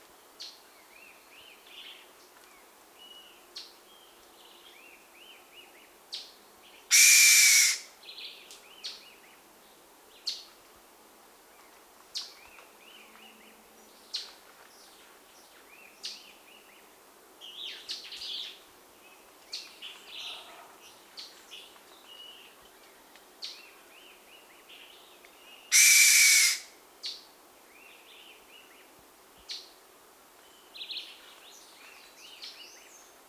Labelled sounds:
Yellow-throated Woodpecker (Piculus flavigula)
- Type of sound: call